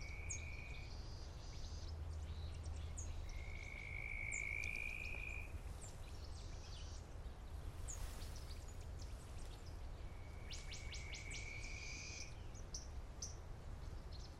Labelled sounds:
Stripe-headed Antpitta (Grallaria andicolus)
- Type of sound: song